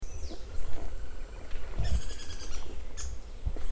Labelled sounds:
Sepia-capped Flycatcher (Leptopogon amaurocephalus)
- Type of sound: song
- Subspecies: amaurocephalus
- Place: Forestal Belga (Cruce Caballero), San Pedro, Misiones, Argentina
- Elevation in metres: 420
- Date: 2019-10-19 10:00
- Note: BLL534-06 "AVES ARGENTINAS/AOP Inventario Fauna"